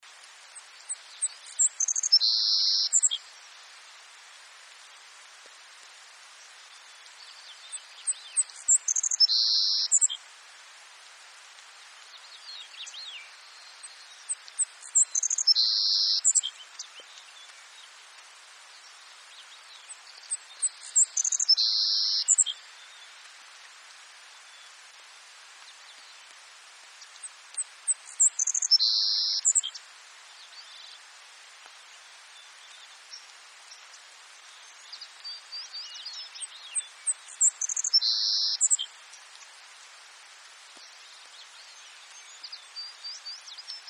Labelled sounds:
Savannah Sparrow (Passerculus sandwichensis)
- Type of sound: song
- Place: Hogan Creek - Station 3, Denali National Park, AK, United States
- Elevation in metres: 888
- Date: 2012-06-01 12:05